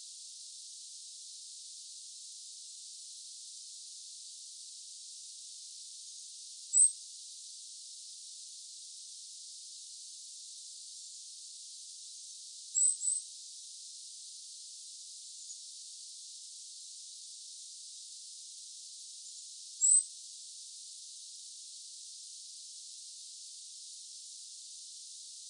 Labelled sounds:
Goldcrest (Regulus regulus)
- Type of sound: call